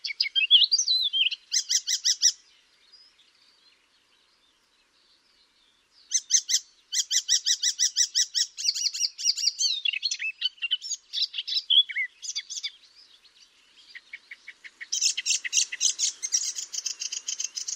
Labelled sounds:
Icterine Warbler (Hippolais icterina)
- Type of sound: song